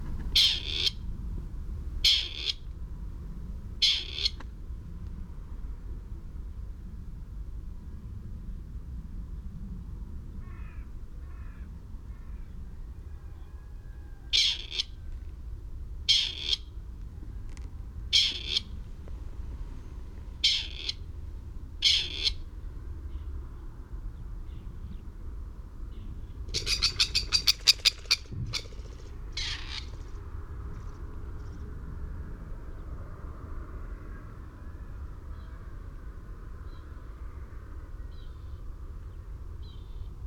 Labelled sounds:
Grey Partridge (Perdix perdix)
- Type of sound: call, flight call, song
- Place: Ryedale District (near Helperthorpe), North Yorkshire, England, United Kingdom
- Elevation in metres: 80
- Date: 2009-01-27
- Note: Grey partridge call ... song ..? not filtered ... parabolic ... background noise